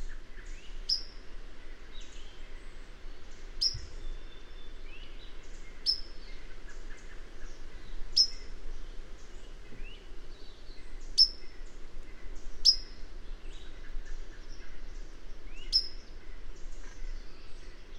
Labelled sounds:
White-throated Sparrow (Zonotrichia albicollis)